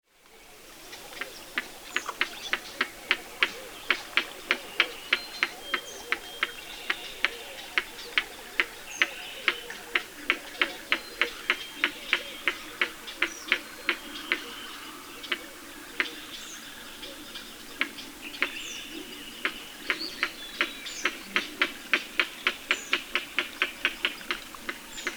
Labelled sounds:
African Finfoot (Podica senegalensis)
- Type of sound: call
- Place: Wassadou, Tambacounda, Senegal
- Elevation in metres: 10
- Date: 2018-12-27 07:30
- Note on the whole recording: Calls from a bird hidden in emergent vegetation. Both an adult female and an immature bird swam into the vegetation immediately before these calls were given, so not sure which was vocalizing